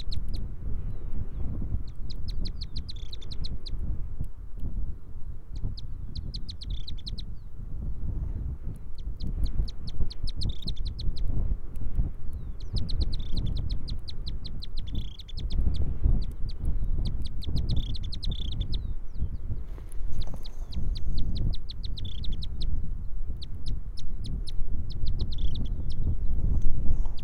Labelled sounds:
Buff-winged Cinclodes (Cinclodes fuscus)
- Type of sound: song